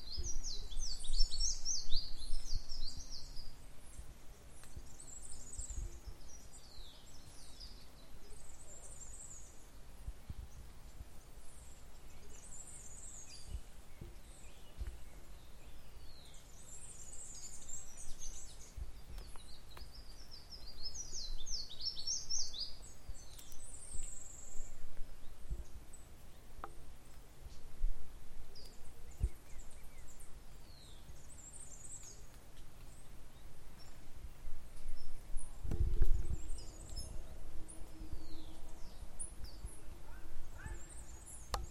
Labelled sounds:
Golden-fronted Whitestart (Myioborus ornatus)
- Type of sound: song